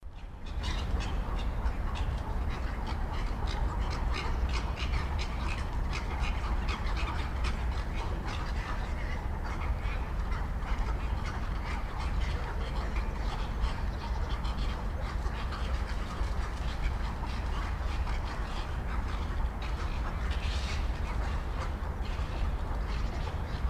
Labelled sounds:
Western Cattle Egret (Bubulcus ibis)
- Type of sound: call
- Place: Plaiaundi, Irun, Gipuzkoa, Euskadi, Spain
- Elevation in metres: 0
- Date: 2015-12-23 20:45